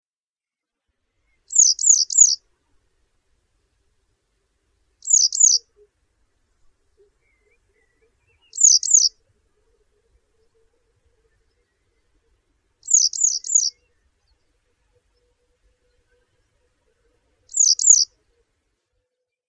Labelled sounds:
Western Yellow Wagtail (Motacilla flava)
- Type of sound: song
- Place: Remerschen, Schengen, Luxembourg
- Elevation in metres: 160
- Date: 1997-06-10 07:30